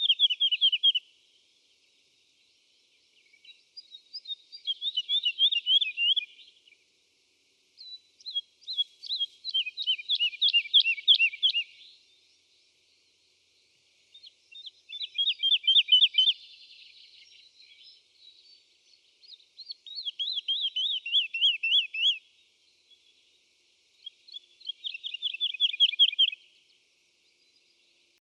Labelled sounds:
Woodlark (Lullula arborea)